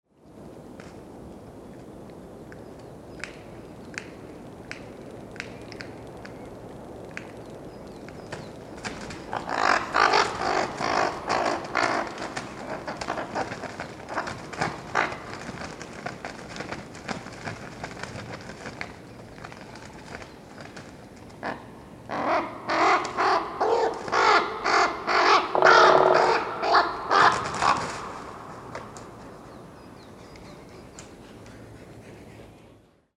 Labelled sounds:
Northern Raven (Corvus corax)
- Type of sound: call
- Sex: female
- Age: adult
- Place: Gmina Augustów (near Augustów), Augustów County, Podlaskie Voivodeship, Poland
- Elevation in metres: 120
- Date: 2023-12-15 6:00
- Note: Bringing the food for female on the nest